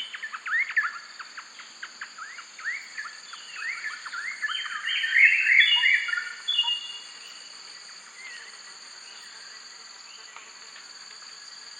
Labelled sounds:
Greater Racket-tailed Drongo (Dicrurus paradiseus)
- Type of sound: song